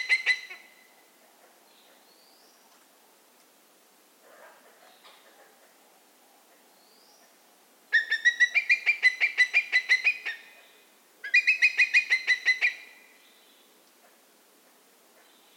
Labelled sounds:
Crowned Eagle (Stephanoaetus coronatus)
- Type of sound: call